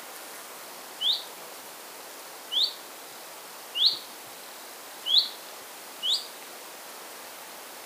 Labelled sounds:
Common Chiffchaff (Phylloscopus collybita)
- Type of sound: call
- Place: La Jacetania, Huesca, Aragon, Spain
- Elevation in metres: 1200
- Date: 2020-08-02 14:30
- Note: High-pass 2000hz Noise-reduction -5db Normalized -6db